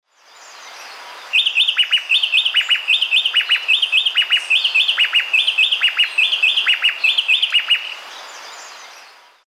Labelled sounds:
Bay Wren (Cantorchilus nigricapillus)
- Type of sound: song
- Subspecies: nigricapillus
- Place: Pichincha: Mindo area, Ecuador
- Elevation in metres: 1500